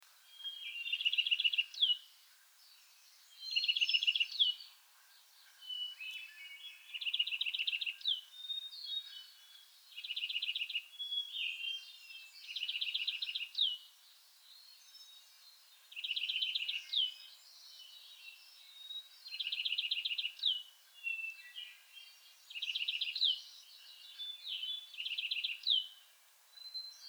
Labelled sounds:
Olive Warbler (Peucedramus taeniatus)
- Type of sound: dawn song
- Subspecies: arizonae
- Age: adult
- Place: Clark Peak area, Pinaleño Mountains, Graham County, Arizona, United States
- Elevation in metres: 2700
- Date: 2020-06-11 04:58
- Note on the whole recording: from high in conifers, not sure from which of four tightly-spaced Ponderosa-type pines it was coming from; not seen; 15-20 m up; seems to be a dawn song of rapid songs, steadily changing song types, some song types with call notes added on, overall like a complex song